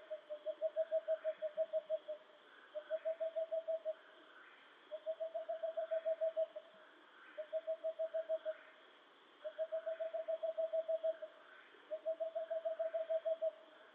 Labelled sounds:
Whiskered Screech Owl (Megascops trichopsis)
- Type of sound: song